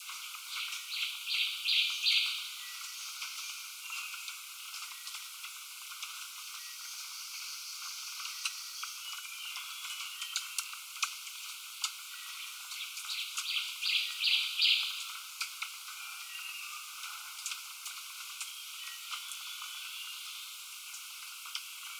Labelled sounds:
Evergreen Forest Warbler (Bradypterus lopezi)
- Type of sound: song
- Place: Dibililo camp, Mafwemiro forest, Mpwapwa, Dodoma Region, Tanzania
- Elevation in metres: 1972
- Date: 2019-06-03 08:07